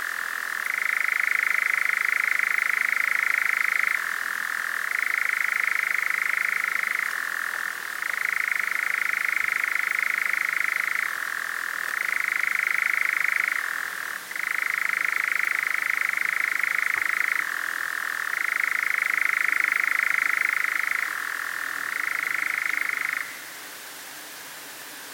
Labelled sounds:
European Nightjar (Caprimulgus europaeus)
- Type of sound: song